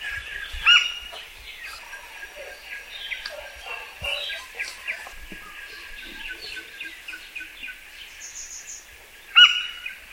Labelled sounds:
White-bellied Woodpecker (Dryocopus javensis)
- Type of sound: call
- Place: Tmat Boey, Preah Vihear Province, Cambodia
- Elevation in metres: 70
- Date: 2015-02-08 12:30